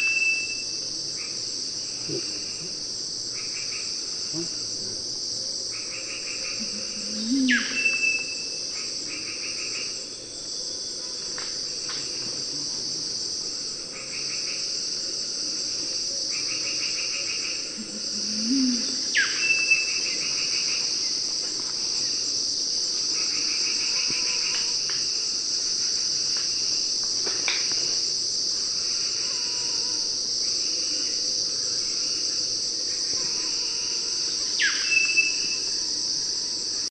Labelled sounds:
White-bellied Thicket Fantail (Rhipidura leucothorax)
- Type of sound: song